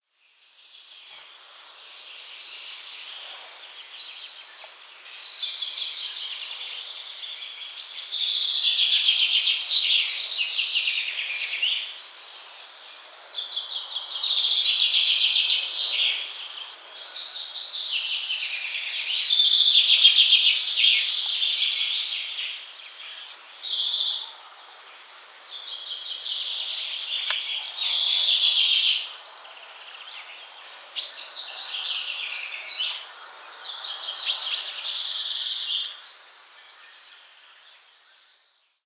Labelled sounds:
Long-tailed Tit (Aegithalos caudatus)
- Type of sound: call
- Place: Verdalsora, Verdal, Nord-Trøndelag, Norway
- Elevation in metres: 0
- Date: 2015-04-19 07:00